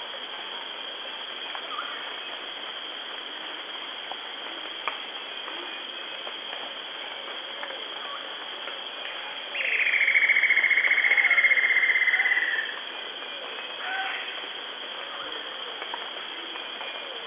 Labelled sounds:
Red-breasted Paradise Kingfisher (Tanysiptera nympha)
- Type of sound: song